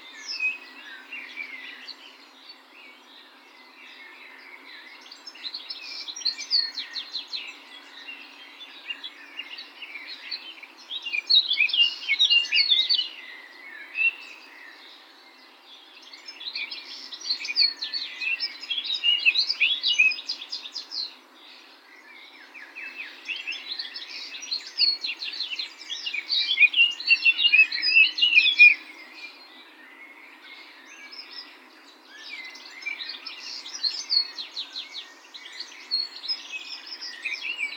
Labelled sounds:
European Goldfinch (Carduelis carduelis)